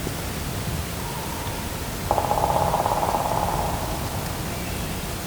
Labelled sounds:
Black Woodpecker (Dryocopus martius)
- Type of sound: drumming
- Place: Arrondissement de Chaumont (near Richebourg), Haute-Marne, Grand Est, France
- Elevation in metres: 340
- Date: 2022-03-14 10:30